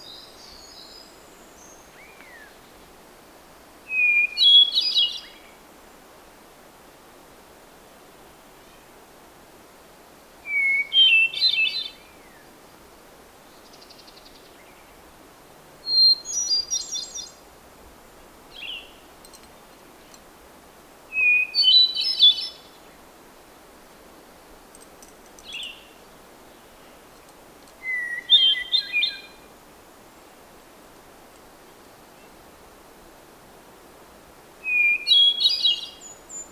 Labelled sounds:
Hermit Thrush (Catharus guttatus)
- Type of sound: song